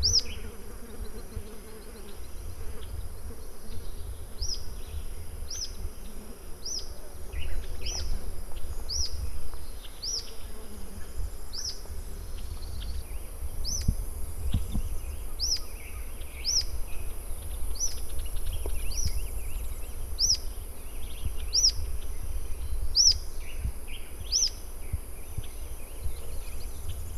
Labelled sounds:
Rough-legged Tyrannulet (Phyllomyias burmeisteri)
- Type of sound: song